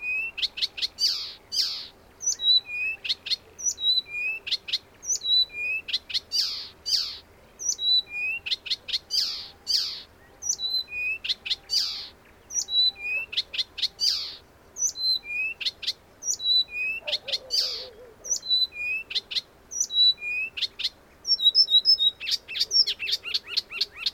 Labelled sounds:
Blyth's Reed Warbler (Acrocephalus dumetorum)
- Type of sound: song